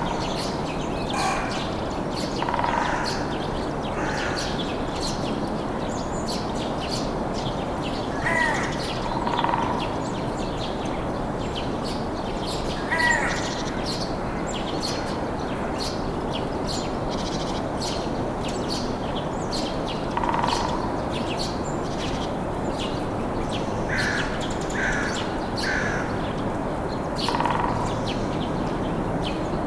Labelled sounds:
Hooded Crow (Corvus cornix)